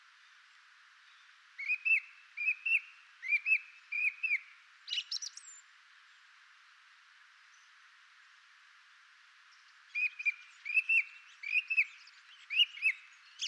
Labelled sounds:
Song Thrush (Turdus philomelos)
- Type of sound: song
- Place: Balsfjord kommune, Troms, Norway
- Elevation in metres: 70
- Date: 2006-04-28 13:00